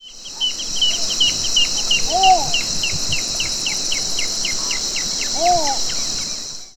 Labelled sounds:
Least Bittern (Ixobrychus exilis)
- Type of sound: song
- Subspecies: erythromelas
- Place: Ituzaingó, Corrientes, Argentina
- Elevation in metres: 70
- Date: 2016-08-14 18:00